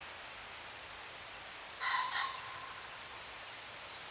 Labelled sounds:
Common Pheasant (Phasianus colchicus)
- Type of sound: song
- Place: Örstig, Nyköping Municipality, Södermanland County, Sweden
- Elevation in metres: 0
- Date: 2022-06-08